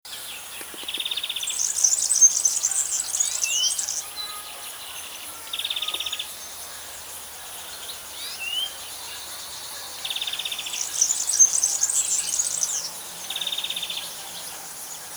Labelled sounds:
European Serin (Serinus serinus)
- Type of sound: song
- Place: Ayvalık, Turkey
- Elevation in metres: 45
- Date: 2008-06-16 08:00